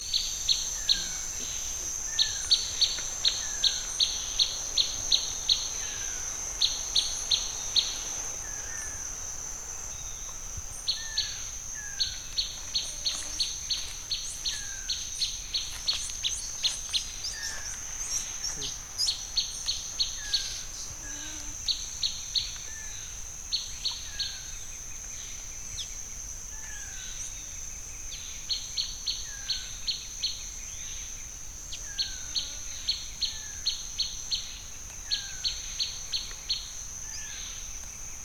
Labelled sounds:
Blackish Pewee (Contopus nigrescens)
- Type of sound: call
- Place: Carajás, Salobo area, Pará, Brazil
- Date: 2005-01-12 11:30
- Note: ID certainty 100%. (Archiv. tape 352 side B track 42 seq. A)